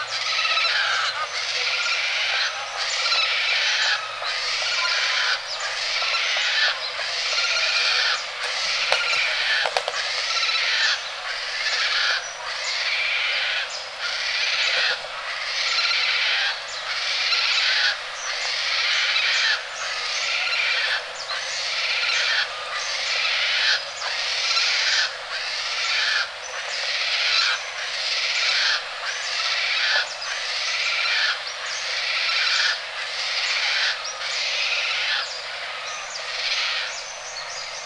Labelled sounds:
Painted Stork (Mycteria leucocephala)
- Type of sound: begging call
- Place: Gombak (near Kuala Lumpur), Selangor, Malaysia
- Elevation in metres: 60
- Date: 2015-08-07 15:00
- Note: Large colony of free-flying "feral" birds around the lake at the Zoo Negara. The group recorded were a little separated from the others and only a single bird was begging (elsewhere there was a cacophony of begging youngsters). Some painted stork bill clapping can also be heard. Birds were standing in a tree about 5m up and 20m away. <500hz filtered out to reduce car noise. The recorded birds were photographed